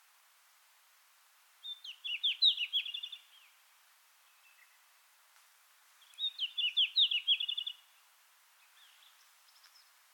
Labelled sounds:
Red-flanked Bluetail (Tarsiger cyanurus)
- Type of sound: song
- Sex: male
- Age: juvenile
- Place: Arvidsjaur Municipality, Norrbottens län, Sweden
- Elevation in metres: 550
- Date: 2021-06-24 23:45